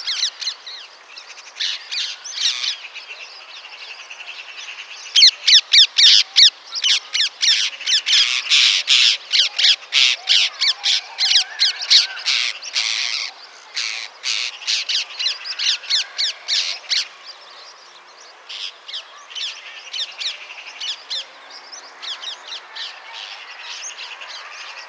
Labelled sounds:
Rose-ringed Parakeet (Psittacula krameri)
- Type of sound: flight call